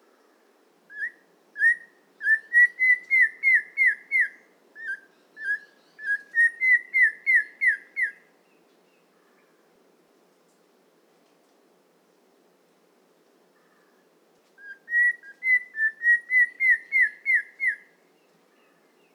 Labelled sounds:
White-browed Antpitta (Hylopezus ochroleucus)
- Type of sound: song
- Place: Planalto, Bahia, Brazil
- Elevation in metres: 950
- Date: 2023-09-05 10:39